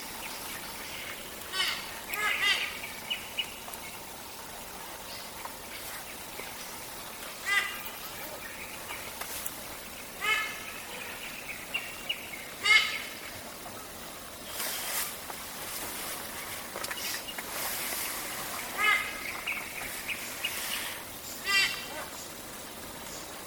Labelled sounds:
Black-and-white-casqued Hornbill (Bycanistes subcylindricus)
- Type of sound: call
- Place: Kenya Kakamega Forest, Kenya
- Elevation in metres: 1600
- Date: 2010-09-05 17:09